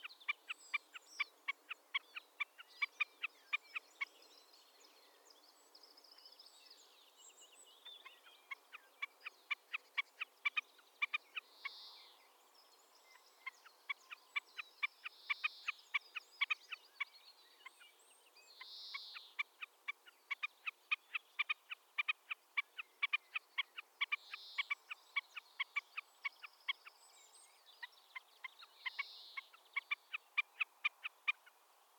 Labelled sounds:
Common Snipe (Gallinago gallinago)
- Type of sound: call